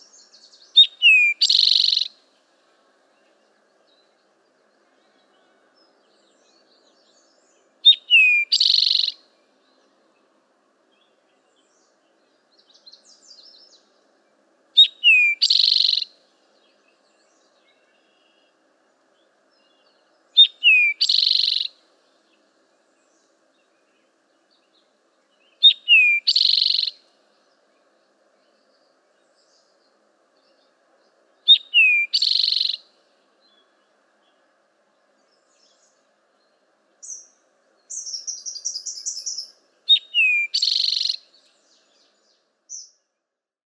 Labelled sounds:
Eastern Towhee (Pipilo erythrophthalmus)
- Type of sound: song